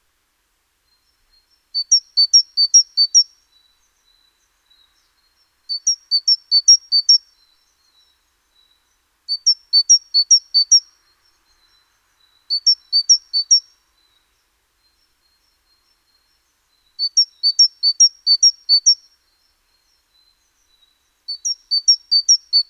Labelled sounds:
Great Tit (Parus major)
- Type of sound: song